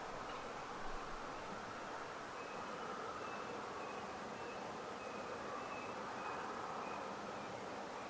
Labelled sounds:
Eurasian Stone-curlew (Burhinus oedicnemus)
- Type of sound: flight call
- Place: Cuenca de Pamplona (near Pamplona), Navarra, Navarra, Spain
- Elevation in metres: 440
- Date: 2020-04-04 04:00
- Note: Eight mini parts in a row /night 04.00 Posibly a stone curlew??